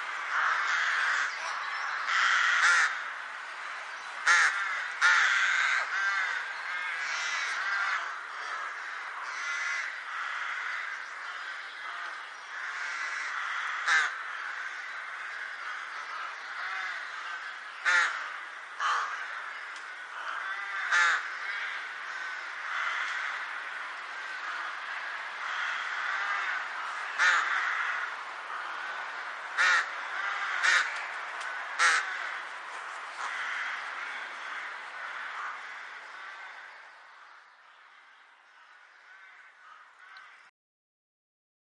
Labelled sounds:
Rook (Corvus frugilegus)